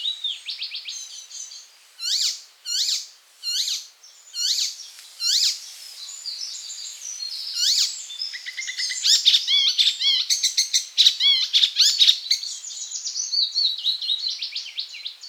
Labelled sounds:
Icterine Warbler (Hippolais icterina)